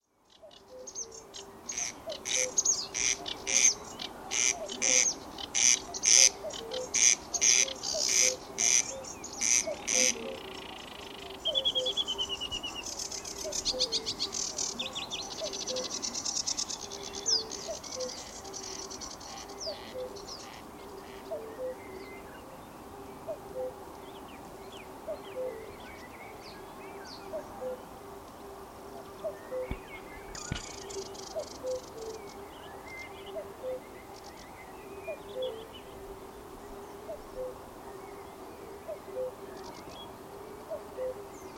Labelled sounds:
Corn Crake (Crex crex)
- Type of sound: song
- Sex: male
- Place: Ruskie Łąki, Gmina Wąsosz, trzebnicki, Lower Silesian Voivodeship, Poland
- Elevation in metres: 90
- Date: 2014-05-11 21:00
- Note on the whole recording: Habitat: meadows